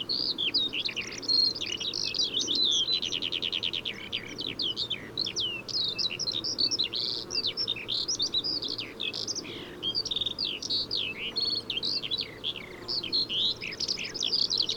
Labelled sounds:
Eurasian Skylark (Alauda arvensis)
- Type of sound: song